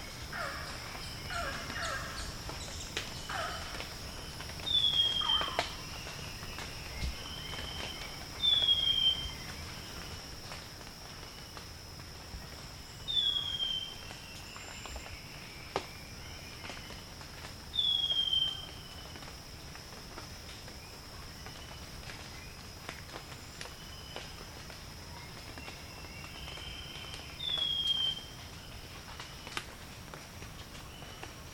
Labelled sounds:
Collared Gnatwren (Microbates collaris)